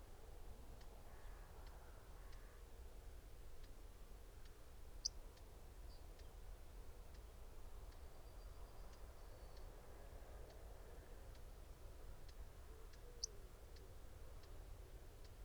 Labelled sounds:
Corn Bunting (Emberiza calandra)
- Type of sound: call